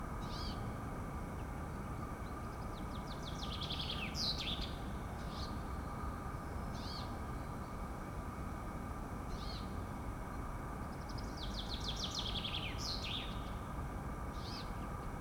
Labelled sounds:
Brambling (Fringilla montifringilla)
- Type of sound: call
- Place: Dubna, Gorod Dubna, Moscow Oblast, Russian Federation
- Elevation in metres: 130
- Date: 2024-04-16 9:55